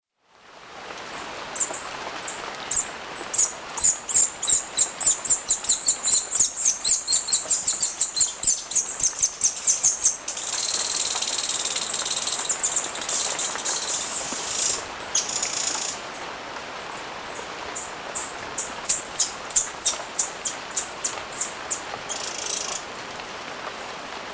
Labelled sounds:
Dusky Bush Tanager (Chlorospingus semifuscus)
- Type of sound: call, song, excited calls and song
- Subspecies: semifuscus
- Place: Pichincha: Tandayapa ridge 3 km SSW Tandayapa, Ecuador
- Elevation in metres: 2300